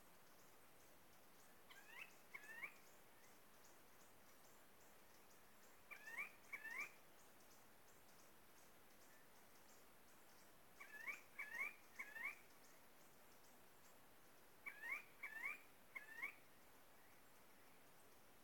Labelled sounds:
Ruddy Foliage-gleaner (Clibanornis rubiginosus)
- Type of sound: call